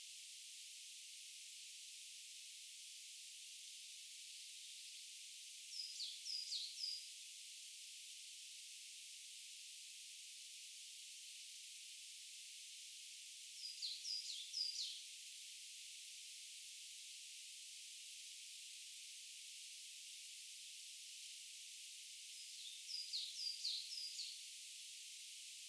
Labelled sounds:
Coal Tit (Periparus ater)